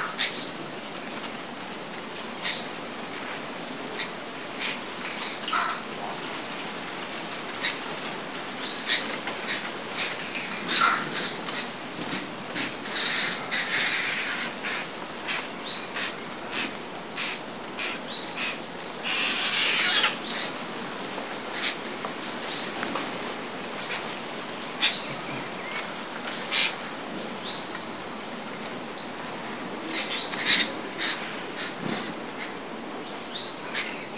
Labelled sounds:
Inca Jay (Cyanocorax yncas)
- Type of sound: call